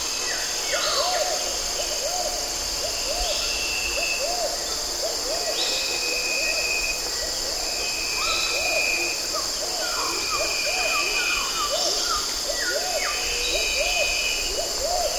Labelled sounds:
Sultan's Cuckoo-Dove (Macropygia doreya)
- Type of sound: call
- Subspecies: albiceps
- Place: Buli Road, East Halmahera, North Maluku, Indonesia
- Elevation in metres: 550
- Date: 2014-09-20 09:00